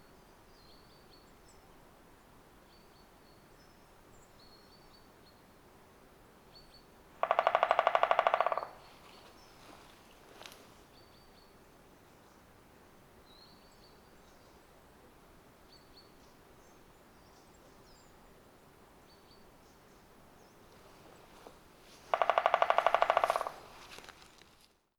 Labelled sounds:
Eurasian Three-toed Woodpecker (Picoides tridactylus)
- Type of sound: drumming